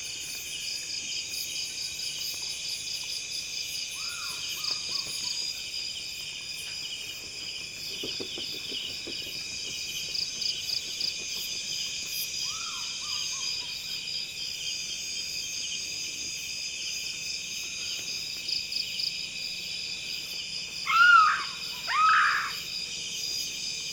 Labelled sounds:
Moluccan Owlet-nightjar (Aegotheles crinifrons)